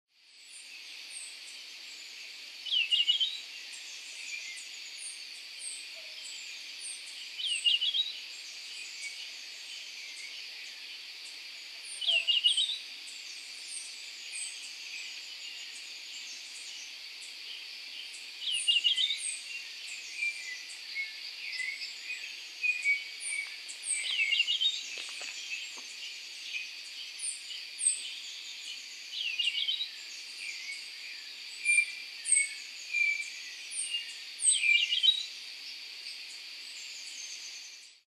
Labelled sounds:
Choco Tyrannulet (Zimmerius albigularis)
- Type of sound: song
- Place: Mindo, Pichincha, Ecuador
- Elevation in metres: 1200
- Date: 2013-12-05 07:05